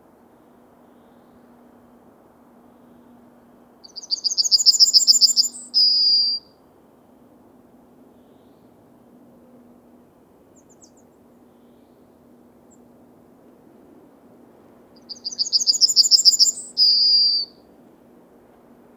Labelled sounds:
Yellowhammer (Emberiza citrinella)
- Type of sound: song